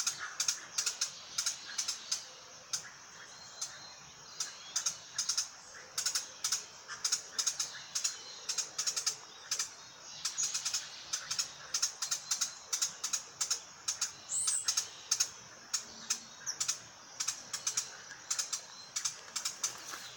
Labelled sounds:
Rufous-and-white Wren (Thryophilus rufalbus)
- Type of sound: call